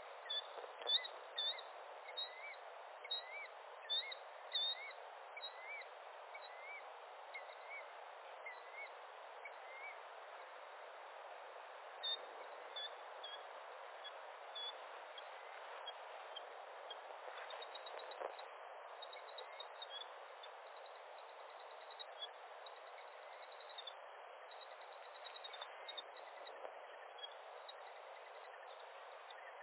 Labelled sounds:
Killdeer (Charadrius vociferus)
- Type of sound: song